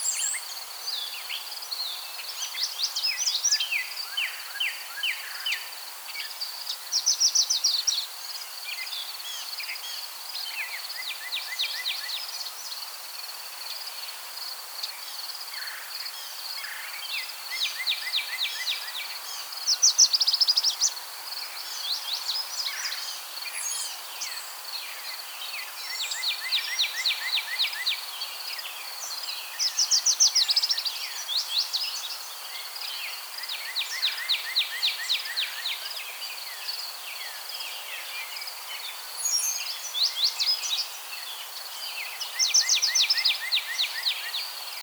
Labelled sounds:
Wilson's Warbler (Cardellina pusilla)